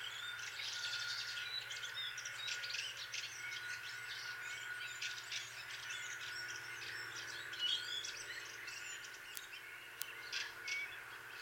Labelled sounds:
Redwing (Turdus iliacus)